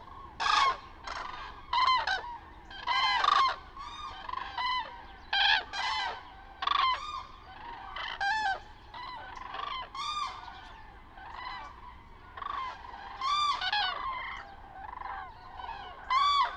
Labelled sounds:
Common Crane (Grus grus)